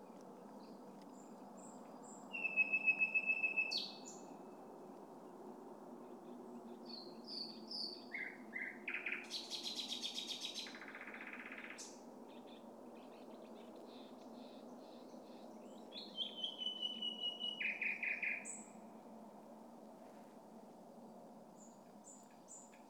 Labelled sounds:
Common Nightingale (Luscinia megarhynchos)
- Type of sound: song